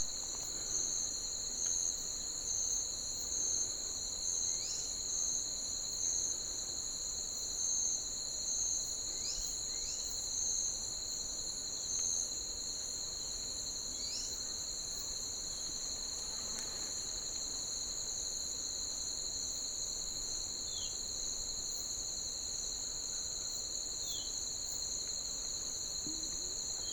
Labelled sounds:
Tagula White-eye (Zosterops meeki)
- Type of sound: alarm call, call
- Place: Tagula Island., Milne Bay Province, Papua New Guinea
- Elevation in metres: 300
- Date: 2017-05-20 11:00